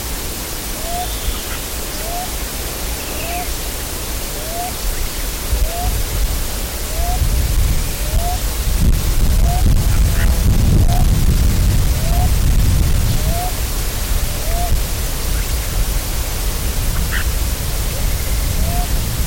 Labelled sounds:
Common Ground Dove (Columbina passerina)
- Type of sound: song